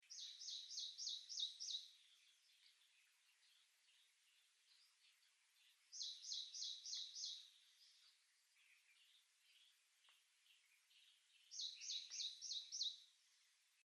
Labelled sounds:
Eastern Crowned Warbler (Phylloscopus coronatus)
- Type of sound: song
- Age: adult
- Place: Yexie, Songjiang, Shanghai, China
- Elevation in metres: 0
- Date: 2018-04-12 07:00